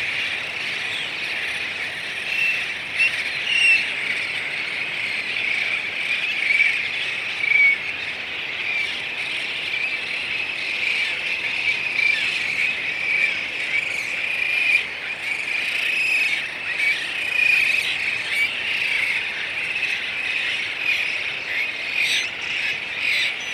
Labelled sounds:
Cassin's Auklet (Ptychoramphus aleuticus)
- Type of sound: song